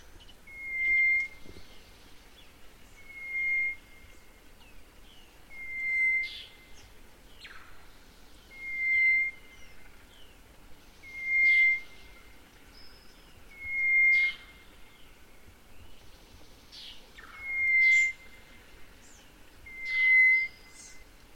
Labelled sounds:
Albertine Sooty Boubou (Laniarius holomelas)
- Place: Bufumbira (near Bwanjebe), Wilaya ya Kisoro, Mkoa wa Magharibi, Uganda
- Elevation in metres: 2600
- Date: 2005-11-20 14:00